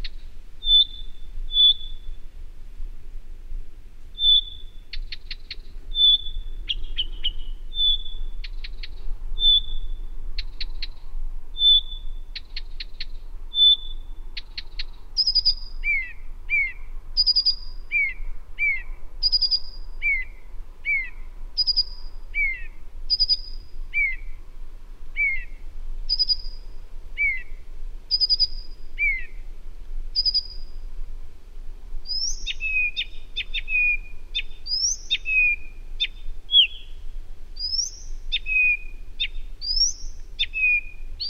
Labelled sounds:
Blyth's Reed Warbler (Acrocephalus dumetorum)
- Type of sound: song